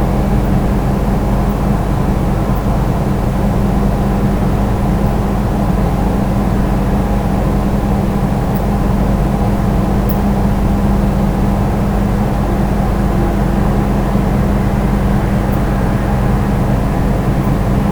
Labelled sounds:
Common Pipistrelle (Pipistrellus pipistrellus)
- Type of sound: social call
- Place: Compiègne, France
- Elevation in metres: 34
- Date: 2023-10-10 23:30